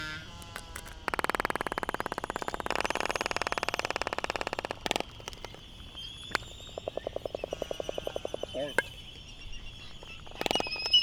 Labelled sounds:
Laysan Albatross (Phoebastria immutabilis)
- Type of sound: call, clappering bills
- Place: Sand Island, Midway Atoll, United States
- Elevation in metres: 10
- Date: 2012-03-16 18:45